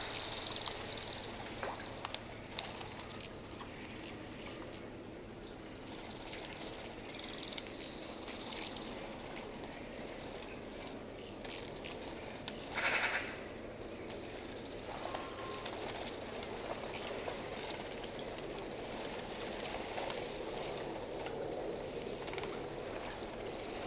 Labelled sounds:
Bohemian Waxwing (Bombycilla garrulus)
- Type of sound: call